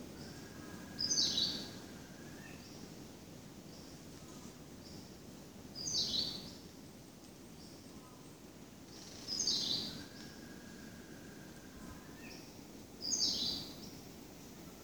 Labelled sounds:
Lesser Greenlet (Pachysylvia decurtata)
- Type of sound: song
- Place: Fort San Lorenzo, Colon, Panama
- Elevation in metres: 10
- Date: 2014-01-09 08:00